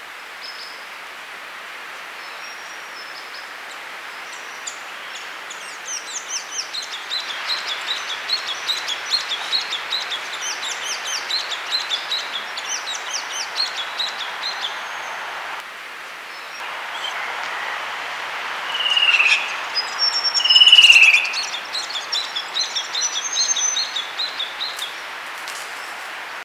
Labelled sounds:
Strong-billed Honeyeater (Melithreptus validirostris)
- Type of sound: song